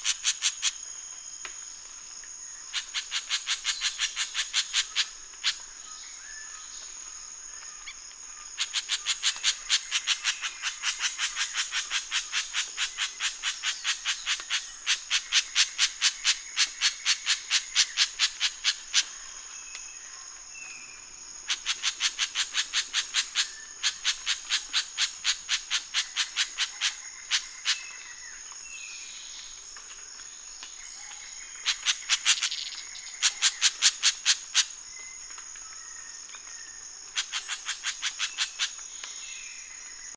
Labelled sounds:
Black-cheeked Ant Tanager (Habia atrimaxillaris)
- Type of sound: call